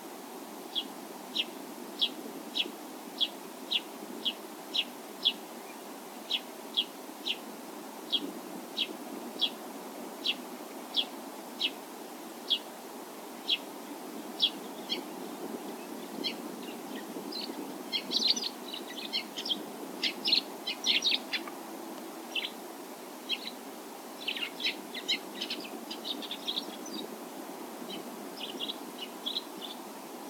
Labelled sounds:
Eurasian Tree Sparrow (Passer montanus)